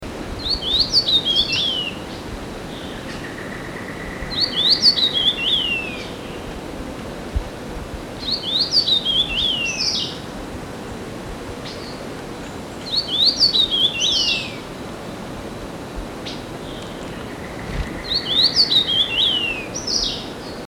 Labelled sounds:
Grey-throated Chat (Granatellus sallaei)
- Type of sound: song
- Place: Mexico Vigía Chico Road, Quintana Roo, Mexico
- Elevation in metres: 35
- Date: 2006-05-03 9:45